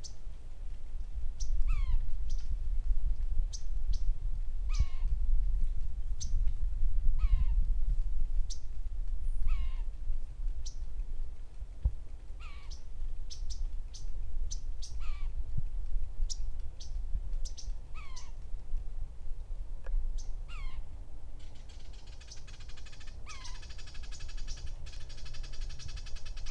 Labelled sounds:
Red-naped Sapsucker (Sphyrapicus nuchalis)
- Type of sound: alarm call